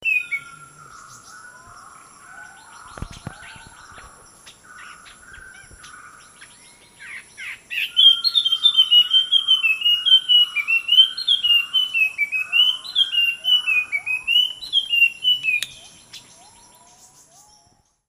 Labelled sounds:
Puff-throated Babbler (Pellorneum ruficeps)
- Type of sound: song
- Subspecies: acrum
- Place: Tasik Pedu, Malaysia
- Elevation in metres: 130
- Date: 2017-11-19 09:00